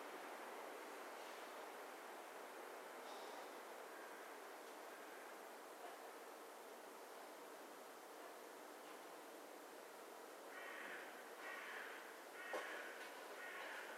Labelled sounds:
Hooded Crow (Corvus cornix)